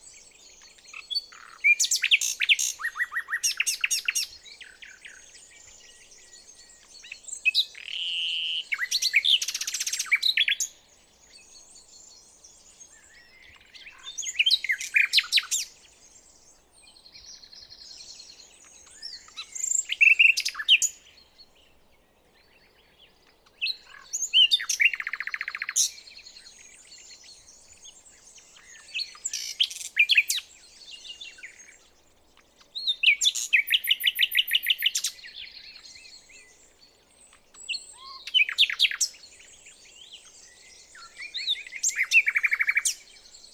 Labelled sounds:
Common Nightingale (Luscinia megarhynchos)
- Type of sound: song